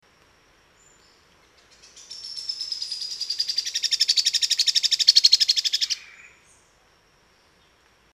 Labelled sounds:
Buff-fronted Foliage-gleaner (Dendroma rufa)
- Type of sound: song
- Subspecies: riveti
- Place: Milpe, Pichincha, Ecuador
- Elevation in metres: 1100
- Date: 2010-07-20 16:00